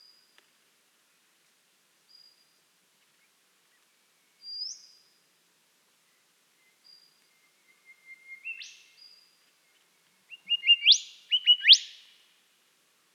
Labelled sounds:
Western Whistler (Pachycephala fuliginosa)
- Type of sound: song